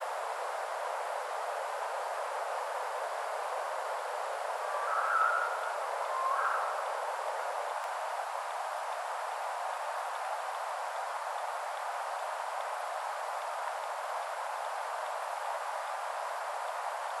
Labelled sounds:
Tawny Owl (Strix aluco)
- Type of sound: call
- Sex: female
- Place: Augsburg, east of Siebenbrunn, Bavarian Swabia, Bavaria (Freuwe), Germany
- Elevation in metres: 500
- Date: 2014-08-13 03:00
- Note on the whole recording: in mixed forest...sound was trapped